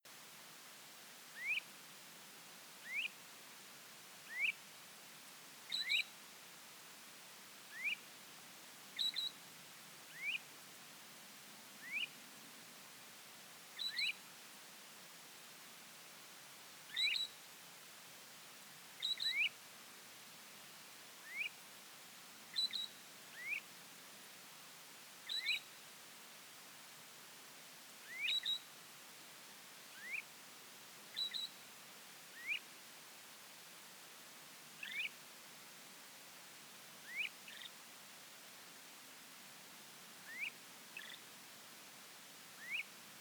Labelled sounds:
LeConte's Thrasher (Toxostoma lecontei)
- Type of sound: call
- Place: Mule Mountains, Riverside County, California, United States
- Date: 2012-09-12
- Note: Second cut of this individual. After a Loggerhead Shrike flew in and began calling, the thrasher perched near it and called repeatedly